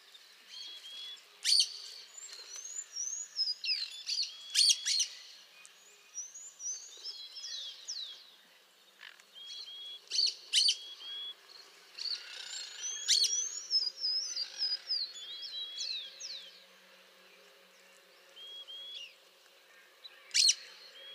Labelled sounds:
Cliff Parakeet (Myiopsitta luchsi)
- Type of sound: call